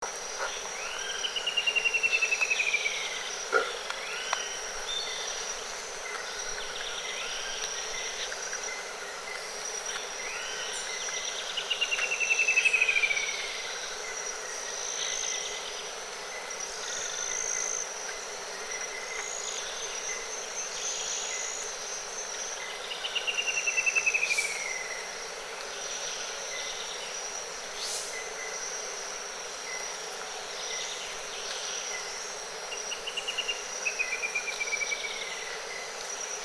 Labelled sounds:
Straight-billed Woodcreeper (Dendroplex picus)
- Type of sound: song
- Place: Alcobaça, Bahia, Brazil
- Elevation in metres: 60
- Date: 2017-04-28 07:00
- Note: FCF2085 - Fonoteca Casa da Floresta